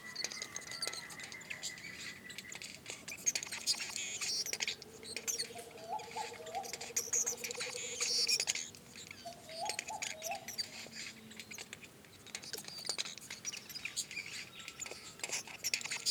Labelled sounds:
Regent Bowerbird (Sericulus chrysocephalus)